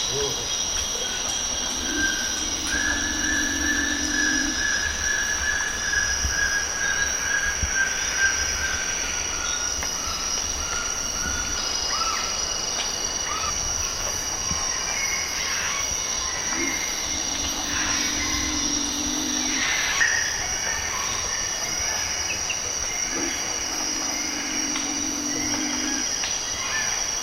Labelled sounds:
Cinnamon-bellied Imperial Pigeon (Ducula basilica)
- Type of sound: song
- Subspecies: basilica
- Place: Weda, Central Halmahera, North Maluku, Indonesia
- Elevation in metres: 200
- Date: 2013-09-15 06:30